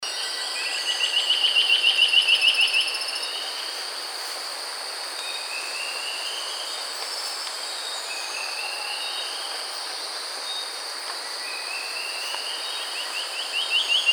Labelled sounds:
Large Woodshrike (Tephrodornis virgatus)
- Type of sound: song
- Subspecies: frenatus
- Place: Bakalalan-Bario Rd, Sarawak, Indonesia
- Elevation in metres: 1130
- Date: 2014-04-15 09:05